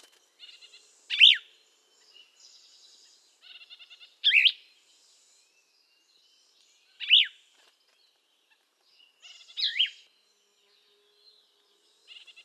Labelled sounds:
White-breasted Nuthatch (Sitta carolinensis)